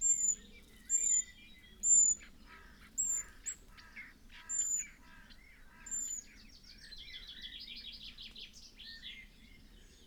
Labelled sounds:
Eurasian Treecreeper (Certhia familiaris)
- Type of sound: call